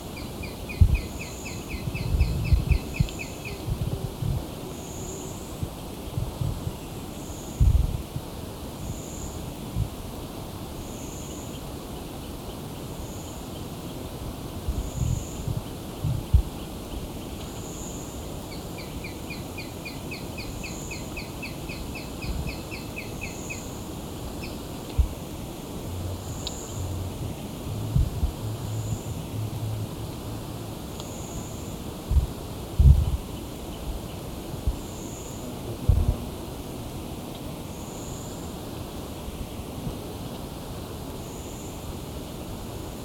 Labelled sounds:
Plain-breasted Hawk (Accipiter ventralis)
- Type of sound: call